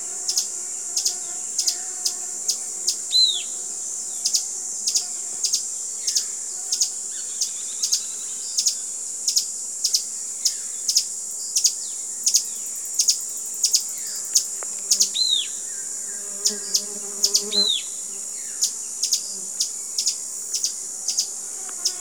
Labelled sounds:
Black-throated Antbird (Myrmophylax atrothorax)
- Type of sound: call